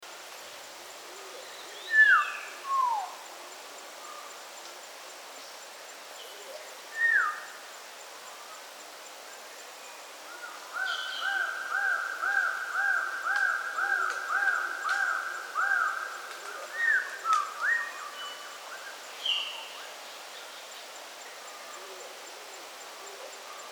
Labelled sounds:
Hooded Pitohui (Pitohui dichrous)
- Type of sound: call
- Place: Varirata National Park, Central Province, Papua New Guinea
- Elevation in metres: 850
- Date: 2016-09-04 14:50
- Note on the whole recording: Same bird as XC409046